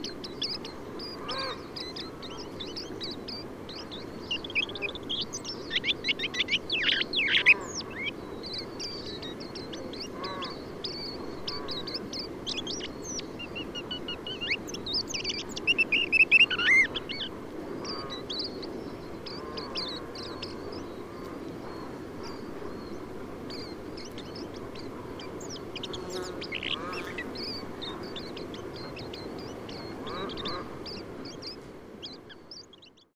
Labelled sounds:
Silvereye (Zosterops lateralis)
- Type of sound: subsong